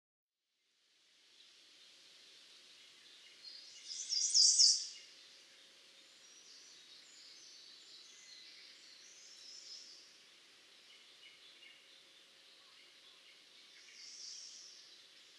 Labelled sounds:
Ijima's Leaf Warbler (Phylloscopus ijimae)
- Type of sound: song
- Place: Tairo-Ike, Miyakejima, Japan
- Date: 2015-05-21 10:00